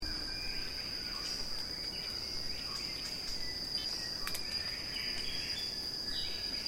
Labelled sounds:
Yellow Longbill (Macrosphenus flavicans)
- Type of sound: song
- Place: Mbam et Djerem National Park, WCS research station for Chimpanzee studies, main camp, Cameroon
- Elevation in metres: 750
- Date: 2019-03-05 06:00
- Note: Another recording of the pair as XC498856 , but tree minutes later